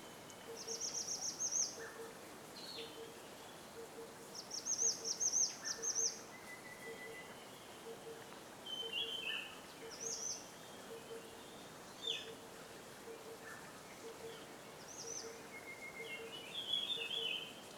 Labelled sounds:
Grey-chinned Minivet (Pericrocotus solaris)
- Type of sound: call